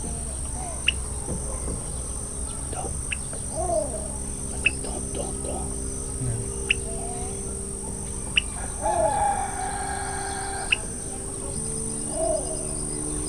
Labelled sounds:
Least Bittern (Ixobrychus exilis)
- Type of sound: song